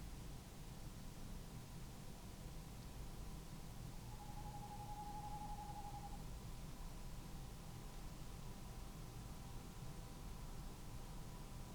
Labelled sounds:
Tawny Owl (Strix aluco)